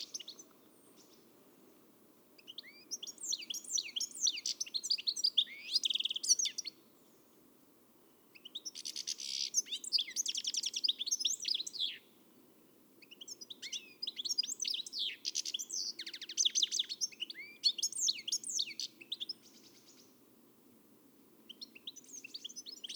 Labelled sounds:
European Goldfinch (Carduelis carduelis)
- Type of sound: song